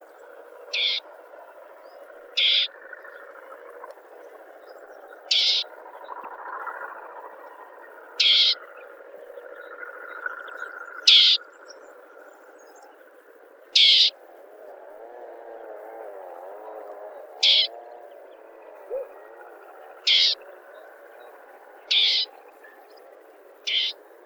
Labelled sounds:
Dartford Warbler (Curruca undata)
- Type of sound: call
- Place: Cala Moresca, Monte Argentario, Grosseto, Italy
- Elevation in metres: 250
- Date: 2011-04-20 17:30